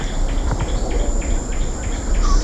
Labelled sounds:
Grey-backed Camaroptera (Camaroptera brevicaudata)
- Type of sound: song
- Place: Abuko Nature Reserve, Gambia
- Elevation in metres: 10
- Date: 1995-11-19